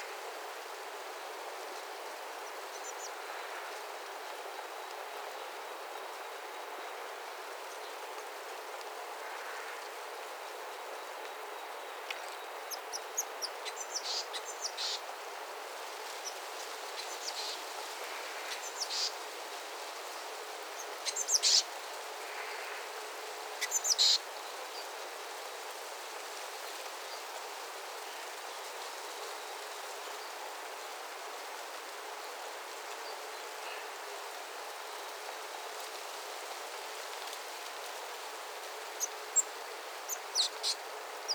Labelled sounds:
Eurasian Blue Tit (Cyanistes caeruleus)
- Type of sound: call